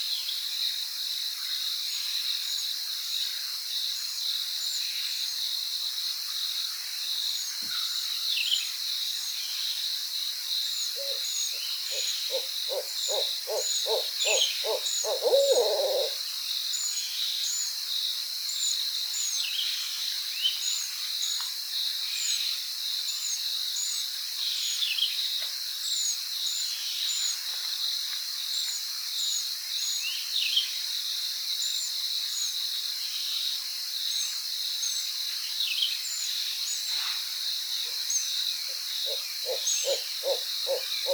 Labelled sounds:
Barred Owl (Strix varia)